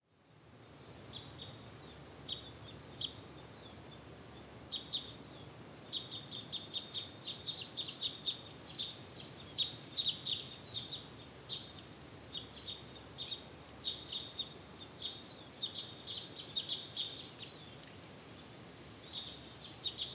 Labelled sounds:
Parrot Crossbill (Loxia pytyopsittacus)
- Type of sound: flight call
- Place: Sönnerstgrundet, Umeå, Västerbottens län, Sweden
- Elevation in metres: 0
- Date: 2022-09-03 06:00